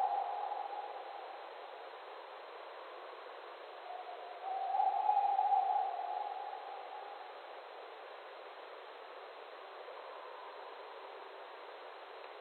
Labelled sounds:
Tawny Owl (Strix aluco)